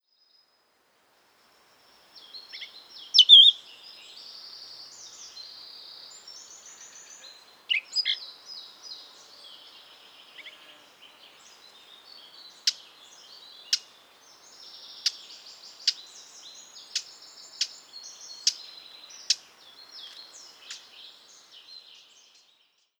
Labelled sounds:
Eurasian Blackcap (Sylvia atricapilla)
- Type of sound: call, subsong
- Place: Tartu, Tartu City, Tartu maakond, Estonia
- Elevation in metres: 60
- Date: 2021-06-05 10:00